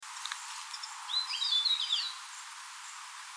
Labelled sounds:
Little Yellow Flycatcher (Erythrocercus holochlorus)
- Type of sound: song
- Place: Arabuko-Sokoke Forest (northern part), Kenya
- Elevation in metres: 20
- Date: 2016-11-21 07:30